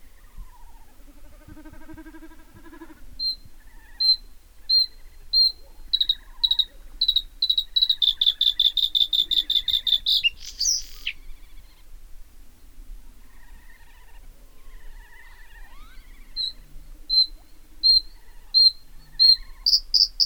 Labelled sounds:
Bluethroat (Luscinia svecica)
- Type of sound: song